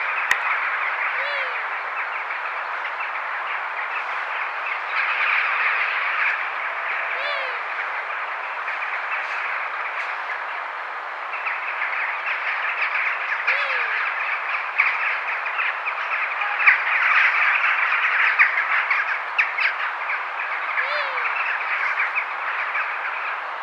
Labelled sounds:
Long-eared Owl (Asio otus)
- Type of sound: call, song
- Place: Nieuwegein, Nieuwegein, Utrecht, Netherlands
- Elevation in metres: 0
- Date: 2021-03-03 19:01